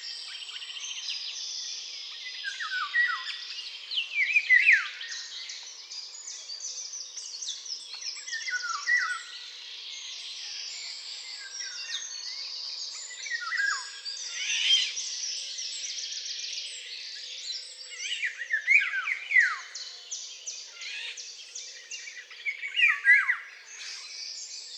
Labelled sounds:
Eurasian Golden Oriole (Oriolus oriolus)